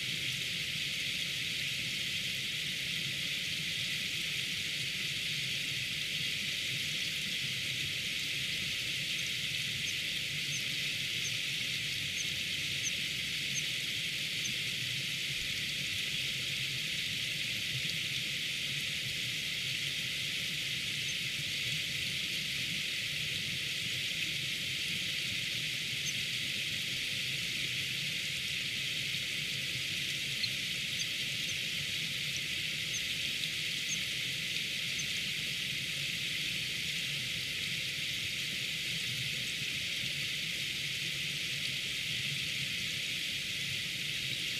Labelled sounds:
White-throated Dipper (Cinclus cinclus)